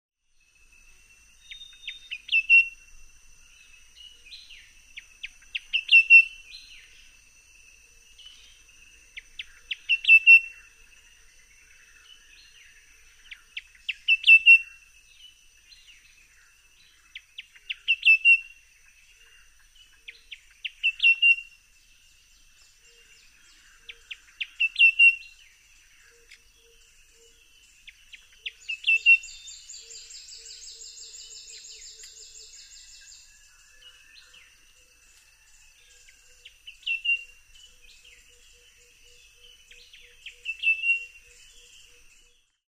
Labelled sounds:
Puvel's Illadopsis (Illadopsis puveli)
- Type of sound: song
- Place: Ebekawopa (Abrafo)--"stingless bee center" forest patch, Ghana
- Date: 2022-03-23 06:00